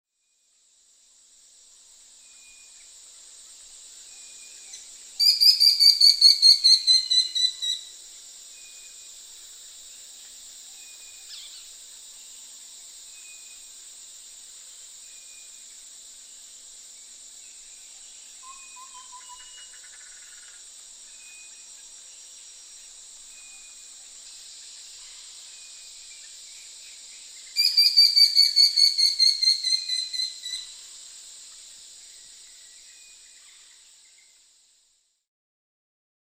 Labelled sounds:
Maroon Woodpecker (Blythipicus rubiginosus)
- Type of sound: call
- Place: Borneo Rainforest Lodge, Sabah, Borneo, Malaysia
- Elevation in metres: 240